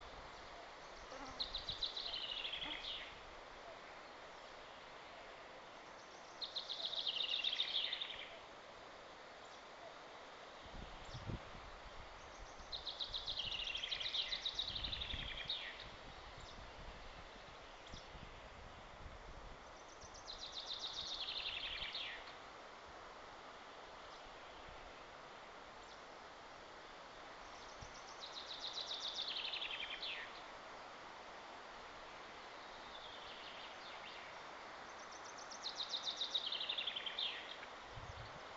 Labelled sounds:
Common Chaffinch (Fringilla coelebs)
- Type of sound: song
- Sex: male
- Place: Gornomariyskiy rayon, Mari El Republic, Russian Federation
- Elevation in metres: 80
- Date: 2013-05-19 07:30